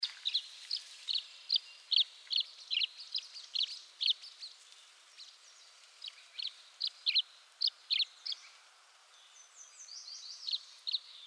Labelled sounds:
Tree Swallow (Tachycineta bicolor)
- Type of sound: flight call
- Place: Swan Lake Provincial Park, British Columbia, Canada
- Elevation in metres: 750
- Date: 2014-06-13 19:58